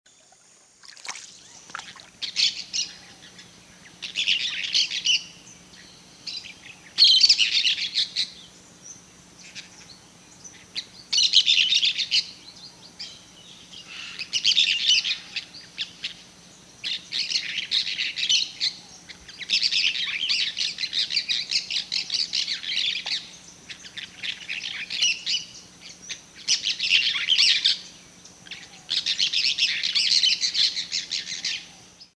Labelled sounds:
Cobalt-winged Parakeet (Brotogeris cyanoptera)
- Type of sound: call, calls
- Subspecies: cyanoptera
- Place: Sucumbíos: 'La Selva Jungle Lodge', n bank Río Napo, Ecuador
- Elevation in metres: 220